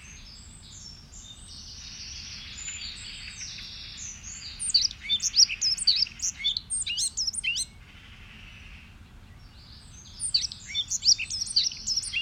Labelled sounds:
Eurasian Blackcap (Sylvia atricapilla)
- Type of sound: song